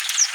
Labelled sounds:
Eastern Yellow Wagtail (Motacilla tschutschensis)
- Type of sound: flight call
- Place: Yala National Park, Sri Lanka
- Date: 2022-03-02 07:44